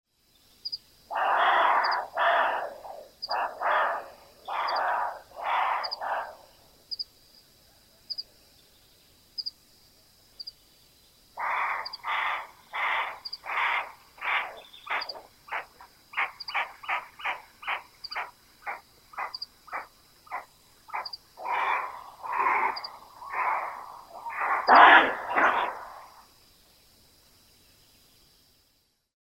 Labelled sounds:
Yungas Guan (Penelope bridgesi)
- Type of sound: call
- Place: Serrania de Acambuco (Alto Macueta), Tartagal, Salta, Argentina
- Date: 2005-03-24